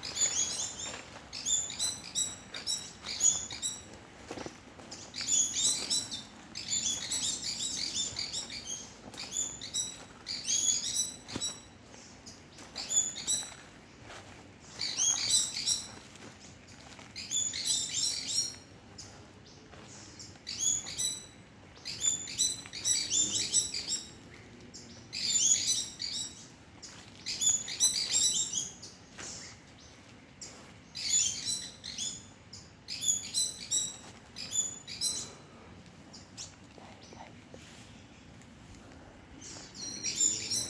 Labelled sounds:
Crested Ant Tanager (Habia cristata)